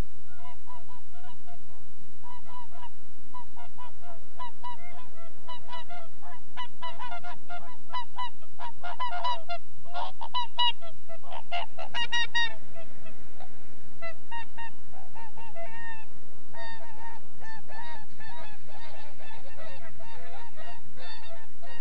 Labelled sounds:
Whooper Swan (Cygnus cygnus)
- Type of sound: nocturnal flight call